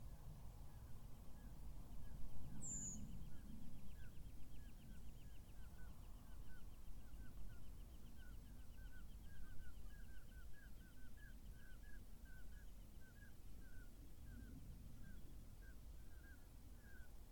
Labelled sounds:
Common Scoter (Melanitta nigra)
- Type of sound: call, flight call, nocturnal flight call
- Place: Flamborough, East Riding of Yorkshire, England, United Kingdom
- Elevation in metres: 50
- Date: 2022-03-29 01:45